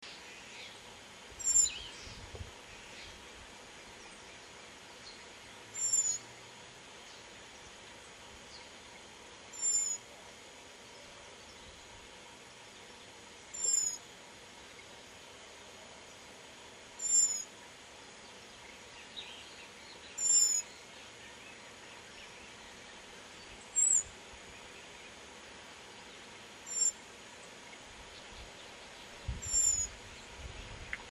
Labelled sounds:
Chestnut-backed Tanager (Stilpnia preciosa)
- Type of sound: call
- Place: La Plata, near Minas, Lavalleja, Uruguay
- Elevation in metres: 00
- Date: 2006-10-15 10:00